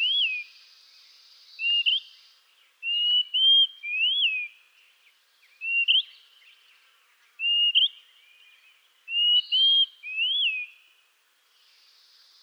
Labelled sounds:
Greater Pewee (Contopus pertinax)
- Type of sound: song